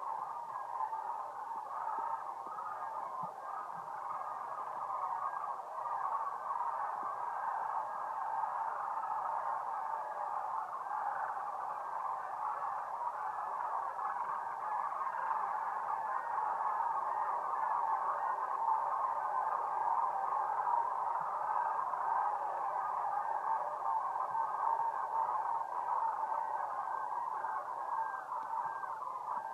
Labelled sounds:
Sandhill Crane (Antigone canadensis)
- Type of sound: call